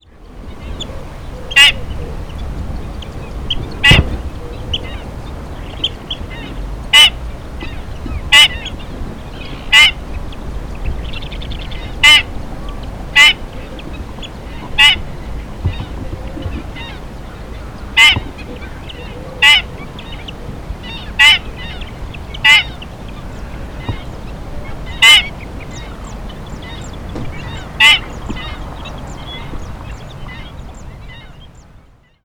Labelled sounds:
Black-winged Stilt (Himantopus himantopus)
- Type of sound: call
- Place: S´Albufera, Mallorca, Spain
- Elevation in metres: 0
- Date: 2017-06-20 09:30